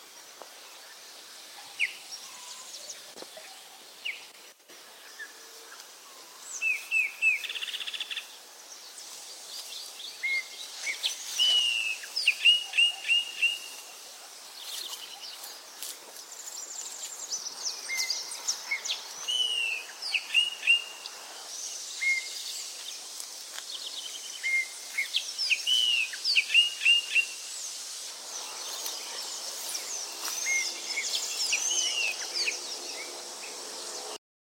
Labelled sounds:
Chopi Blackbird (Gnorimopsar chopi)